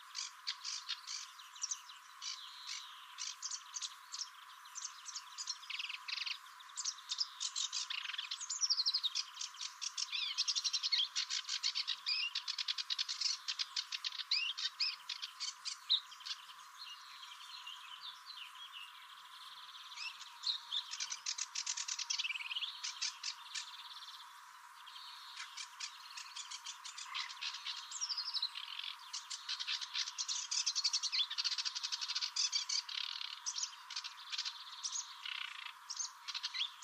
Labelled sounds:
Sedge Warbler (Acrocephalus schoenobaenus)
- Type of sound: song